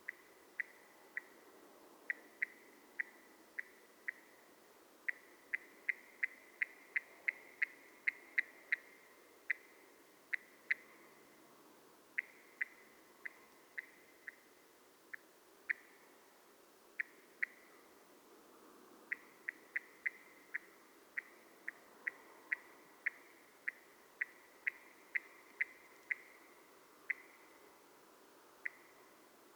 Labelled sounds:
European Nightjar (Caprimulgus europaeus)